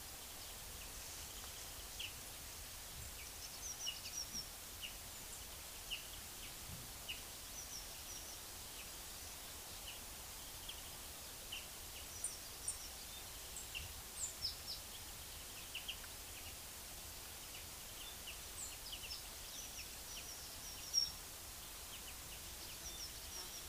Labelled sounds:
Common Chaffinch (Fringilla coelebs)
- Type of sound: flight call